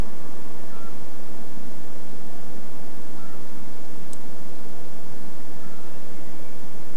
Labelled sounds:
Eurasian Scops Owl (Otus scops)
- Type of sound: song
- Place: Beaumont-lès-Valence, Drôme, Auvergne-Rhône-Alpes, France
- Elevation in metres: 150
- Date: 2020-04-07 04:17